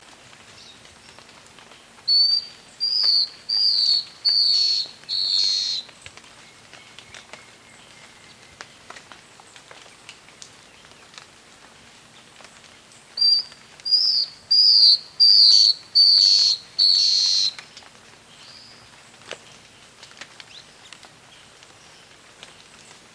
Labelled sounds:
Scaled Antbird (Drymophila squamata)
- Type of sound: song
- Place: Ubatuba - Folha Seca road, Sao Paulo, Brazil
- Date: 2004-07-23 08:00
- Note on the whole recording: ID certainty 100%. (Archiv. tape 321 side B track 26 seq. C)